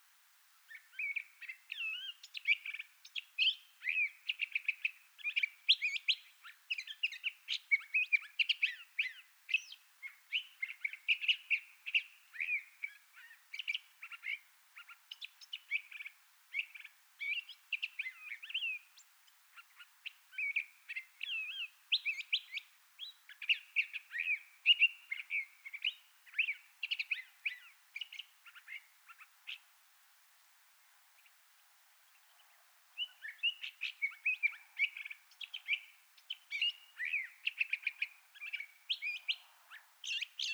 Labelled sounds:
Curve-billed Thrasher (Toxostoma curvirostre)